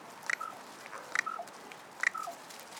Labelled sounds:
Carrion Crow (Corvus corone)
- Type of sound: alarm call, call, clucking
- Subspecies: corone
- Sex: female, male
- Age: adult
- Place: Jardin des Plantes (near Paris), Arrondissement de Paris, Île-de-France, France
- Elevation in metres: 30
- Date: 2020-01-03 11:30
- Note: Pair in territorial display at a communal foraging site: clucking. Distance: <2m Equipment: Tascam DR-100mkIII + Sennheiser ME66/K6 + Rycote Super Softie Edits: -6dB high-pass filter at 500Hz